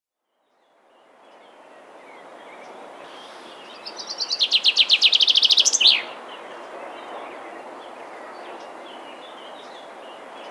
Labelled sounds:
Common Chaffinch (Fringilla coelebs)
- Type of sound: song
- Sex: male
- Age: adult
- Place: Palazzolo sull'Oglio, Provincia di Brescia, Lombardia, Italy
- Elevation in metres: 170
- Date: 2021-04-05 17:24